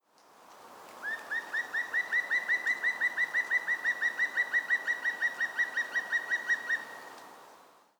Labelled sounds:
Black Woodpecker (Dryocopus martius)
- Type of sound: song
- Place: Ballan-Miré, Indre-et-Loire, Centre, France
- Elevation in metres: 90
- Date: 2016-01-01 11:30